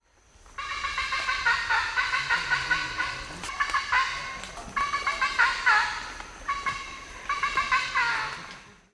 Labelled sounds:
Red-throated Caracara (Ibycter americanus)
- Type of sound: call
- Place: Rio Grande forest reserve, Bolívar, Venezuela
- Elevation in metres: 160
- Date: 2010-02-10 00:00